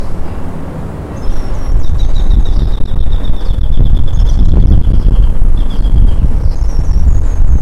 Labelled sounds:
Silvery-throated Spinetail (Synallaxis subpudica)
- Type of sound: song
- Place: Humedal de Cordoba sector II, Suba, Bogotá D.C, Colombia
- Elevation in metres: 2500
- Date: 2017-07-18 09:30
- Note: One individual foraging into bushes near ground at the edge of the wetland. Recording distance was 15 meters. A lot of noise by traffic and wind